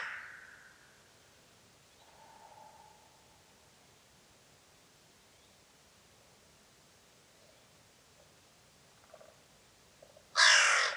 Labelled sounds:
Hooded Crow (Corvus cornix)
- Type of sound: call